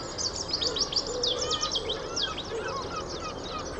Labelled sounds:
Cetti's Warbler (Cettia cetti)
- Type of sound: song
- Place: Moses Road, Cork, County Cork, Ireland
- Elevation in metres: 0
- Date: 2022-03-27 06:30
- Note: sp-p1 dodotronic. bird singing for a few days